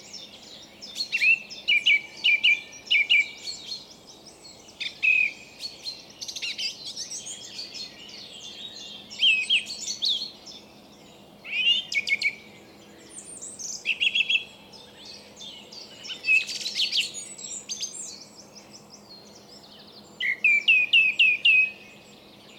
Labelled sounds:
Song Thrush (Turdus philomelos)
- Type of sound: song